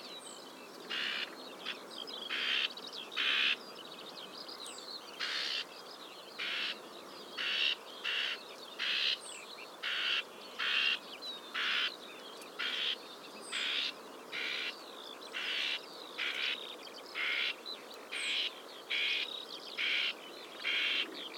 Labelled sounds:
Common Whitethroat (Curruca communis)
- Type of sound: alarm call